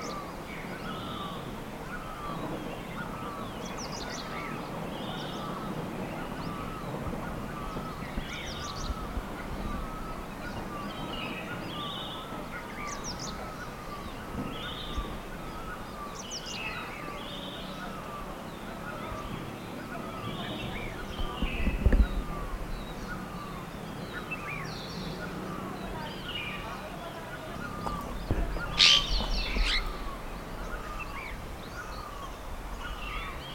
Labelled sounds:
Slaty-headed Parakeet (Psittacula himalayana)
- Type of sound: flight call